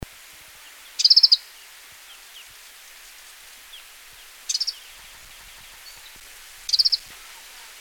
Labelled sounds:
Purple-banded Sunbird (Cinnyris bifasciatus)
- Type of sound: call
- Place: Ruaha River Lodge, Iringa, Iringa Region, Tanzania
- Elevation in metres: 900
- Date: 1999-09-21 11:00